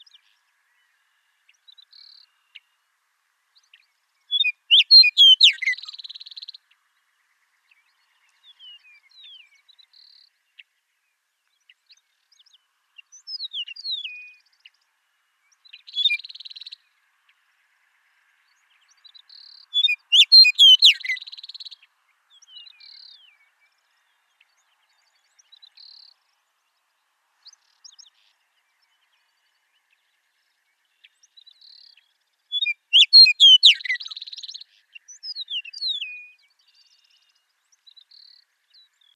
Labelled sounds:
Western Meadowlark (Sturnella neglecta)